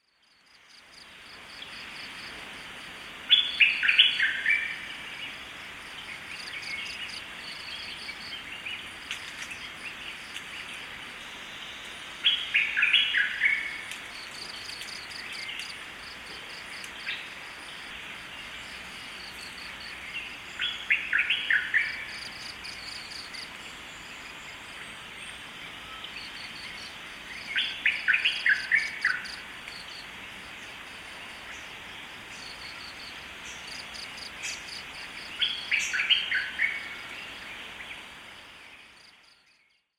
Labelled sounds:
Stripe-throated Bulbul (Pycnonotus finlaysoni)
- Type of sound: song
- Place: Rabam, Lan Sak District, Uthai Thani, Thailand
- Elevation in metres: 190
- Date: 2014-07-13 08:00